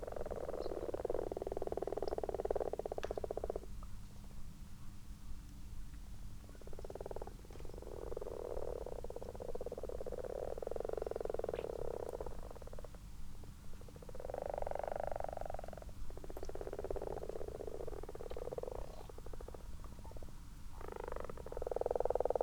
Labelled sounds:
Common Frog (Rana temporaria)
- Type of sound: advertisement call